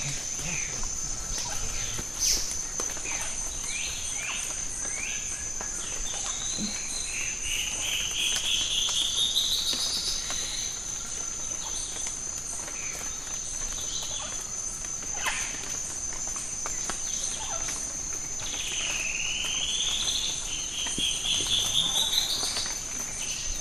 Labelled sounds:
Dusky-throated Antshrike (Thamnomanes ardesiacus)
- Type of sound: song